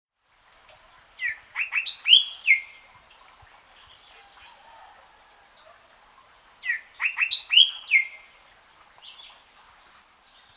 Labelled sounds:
Olivaceous Saltator (Saltator olivascens)
- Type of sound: song
- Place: Casa Maria, Carabobo, Venezuela
- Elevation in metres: 800
- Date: 2007-07-28